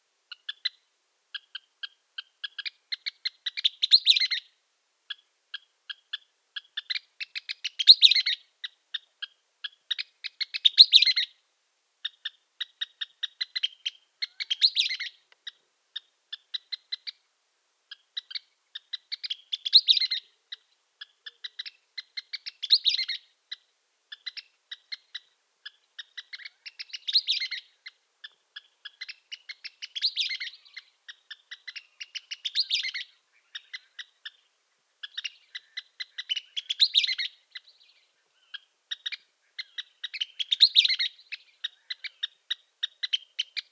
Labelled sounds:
Western Kingbird (Tyrannus verticalis)
- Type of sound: dawn song